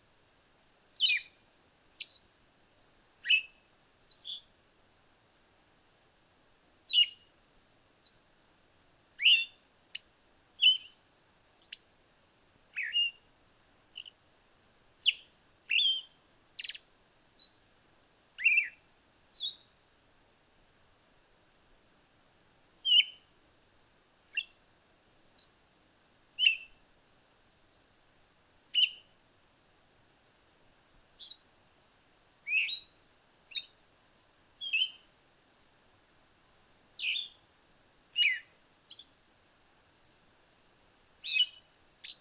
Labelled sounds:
Scaly Thrush (Zoothera dauma)
- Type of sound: song